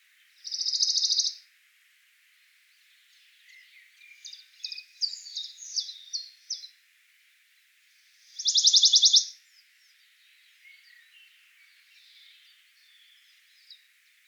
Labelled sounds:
Western Bonelli's Warbler (Phylloscopus bonelli)
- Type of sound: song
- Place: Mittenwald, Bayern, Germany
- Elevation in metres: 950
- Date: 2010-06-06 08:30